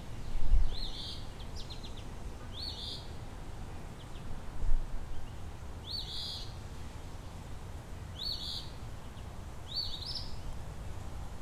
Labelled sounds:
Eastern Phoebe (Sayornis phoebe)